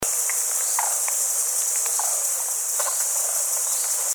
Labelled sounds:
Pearly-breasted Cuckoo (Coccyzus euleri)
- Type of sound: call
- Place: Poço Preto trail, Iguaçu NP, Parana state, Brazil
- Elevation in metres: 200
- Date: 2011-02-17 11:45
- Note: Response to playback from a bird perched about 20m up in temperate forest subcanopy, having just caught a large orthopteran. Photos: